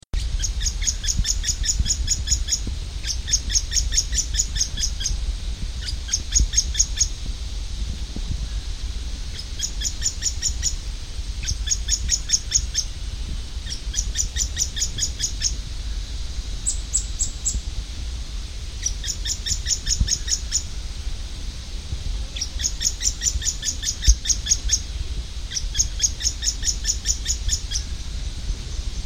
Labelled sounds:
Checker-throated Stipplethroat (Epinecrophylla fulviventris)
- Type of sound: call
- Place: Pipeline Road, Colon, Panama
- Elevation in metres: 100
- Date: 2007-07-25 10:00
- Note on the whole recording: A pair seemingly engaged in social behavior